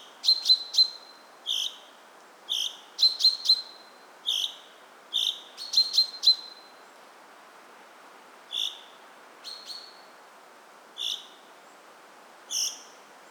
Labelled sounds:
Common Chaffinch (Fringilla coelebs)